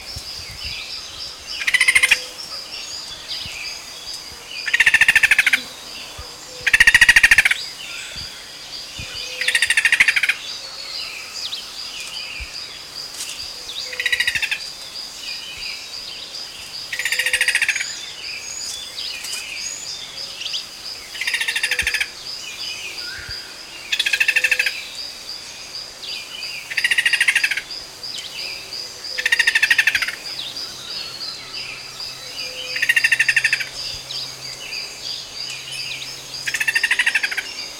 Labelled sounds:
Henna-hooded Foliage-gleaner (Clibanornis erythrocephalus)
- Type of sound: song
- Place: Cerro Blanco, Chongon, Guayas, Ecuador
- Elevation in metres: 600
- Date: 1993-12-30 07:30
- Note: ID certainty 100%. (Archiv. tape 24 side A track 17 seq. A)